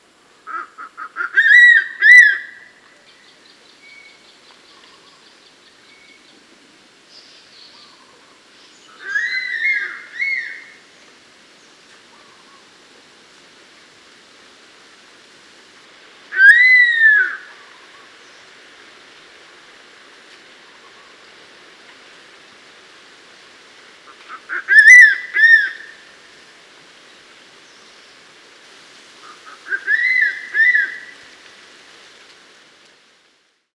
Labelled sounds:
Crested Serpent Eagle (Spilornis cheela)
- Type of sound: call